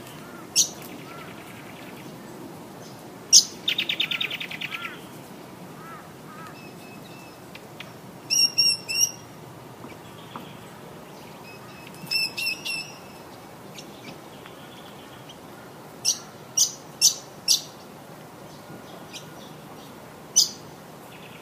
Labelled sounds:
Brown Honeyeater (Lichmera indistincta)
- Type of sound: call
- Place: Rocklea, Queensland, Australia
- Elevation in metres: 10
- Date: 2014-05-05 09:30